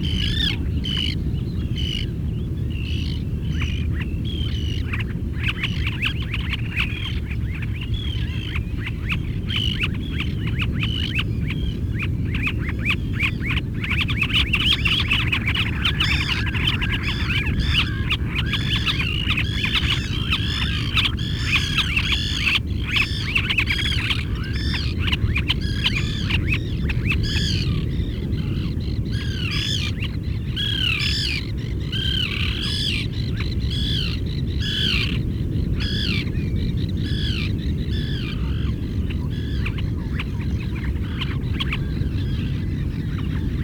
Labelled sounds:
Semipalmated Plover (Charadrius semipalmatus)
- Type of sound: call